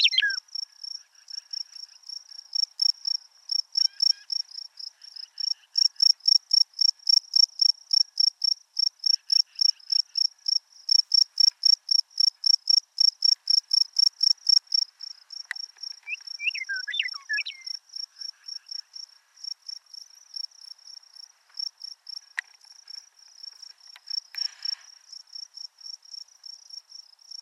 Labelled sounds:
Western Meadowlark (Sturnella neglecta)
- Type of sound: song